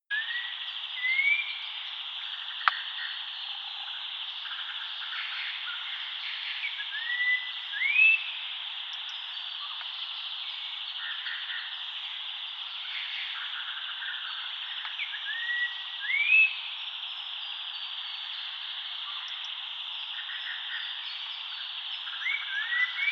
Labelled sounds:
Tanzanian Illadopsis (Illadopsis distans)
- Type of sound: call, song
- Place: Bezo_camp_site_Kimbola-general-area_ past UbiriVillage_South_Ukingu_(aka_Nguru)_Tanzania, Tanzania
- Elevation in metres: 990
- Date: 2021-09-04 06:35
- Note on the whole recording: Same as XC736664